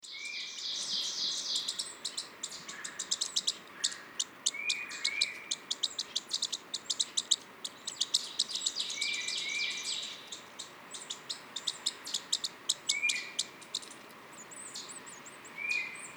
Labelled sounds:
Black-and-white Warbler (Mniotilta varia)
- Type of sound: call, song
- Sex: male
- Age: adult
- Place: Lancy Brook Wetlands Brookline / Mason, Hillsborough County, New Hampshire, United States
- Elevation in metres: 110
- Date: 2020-05-10 09:30